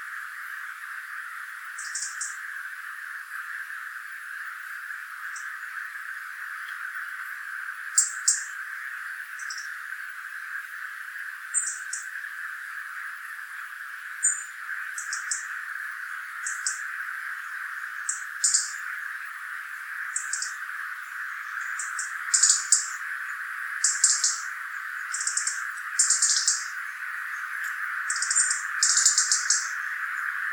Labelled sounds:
European Robin (Erithacus rubecula)
- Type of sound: call